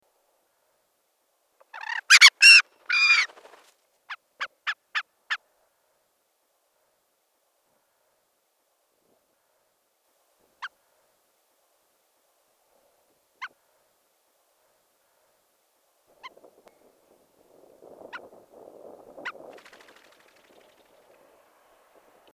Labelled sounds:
White-tailed Ptarmigan (Lagopus leucura)
- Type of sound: song
- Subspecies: altipetens
- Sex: male
- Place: Loveland Pass, Summit County, Colorado, United States
- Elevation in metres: 3700
- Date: 2015-04-26 08:54
- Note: Same bird as XC363152, XC363153, XC363154